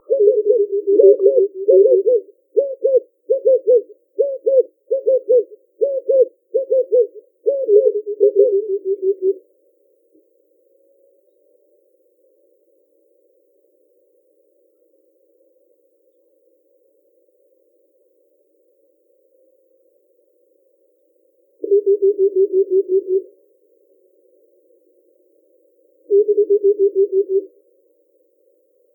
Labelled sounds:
Burchell's Coucal (Centropus burchellii)
- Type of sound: call
- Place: Lichtenburg, Ngaka Modiri Molema, North West, South Africa
- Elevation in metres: 1500
- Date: 2018-12-01 05:00
- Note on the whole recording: Wind noise removed